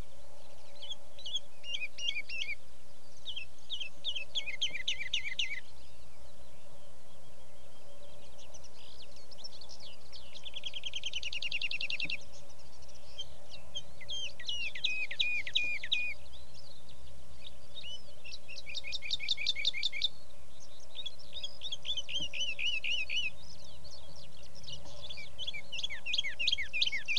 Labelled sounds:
Woodlark (Lullula arborea)
- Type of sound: song